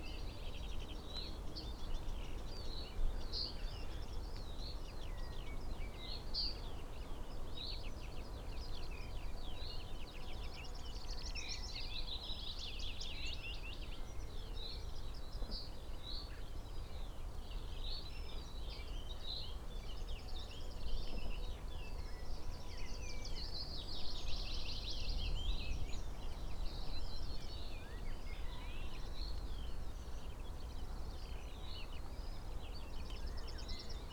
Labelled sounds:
Eurasian Blackcap (Sylvia atricapilla)
- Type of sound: song